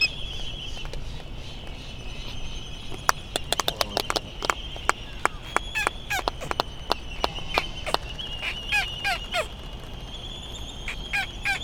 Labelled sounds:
Laysan Albatross (Phoebastria immutabilis)